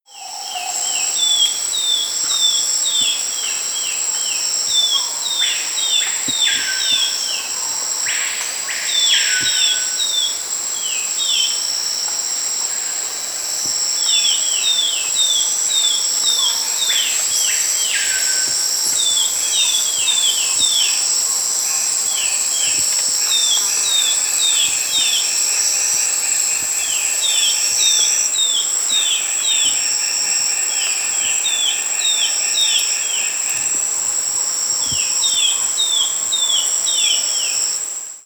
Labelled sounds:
Rufous-bellied Antwren (Isleria guttata)
- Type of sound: song
- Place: Route forestière du placer Tibourou, Roura, French Guiana
- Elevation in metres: 80
- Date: 2020-02-27 15:00